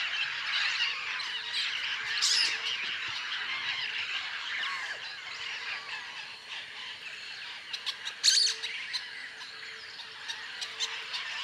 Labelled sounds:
White-fronted Amazon (Amazona albifrons)
- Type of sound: call